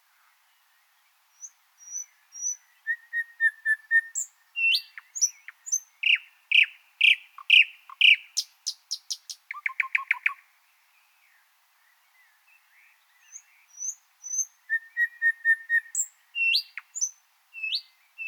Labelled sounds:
Thrush Nightingale (Luscinia luscinia)
- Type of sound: song